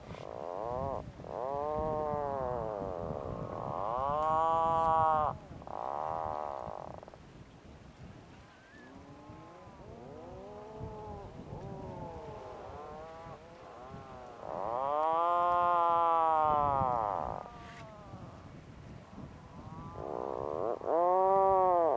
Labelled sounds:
Atlantic Puffin (Fratercula arctica)
- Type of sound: begging call, call
- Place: Höfn, Iceland
- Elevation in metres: 0
- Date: 2018-08-04 22:00